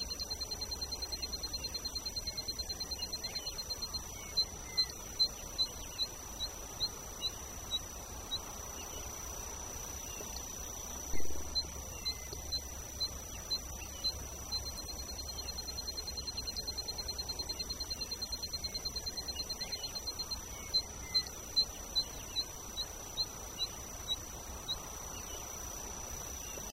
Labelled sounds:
Dwarf Tinamou (Taoniscus nanus)
- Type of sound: song